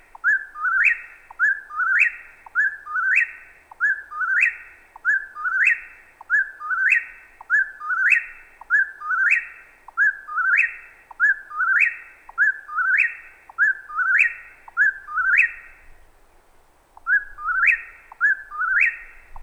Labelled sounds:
Eastern Whip-poor-will (Antrostomus vociferus)
- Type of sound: song
- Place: Turkey Point, Cumberland Co., NJ, United States
- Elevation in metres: 0
- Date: 2012-04-14 03:56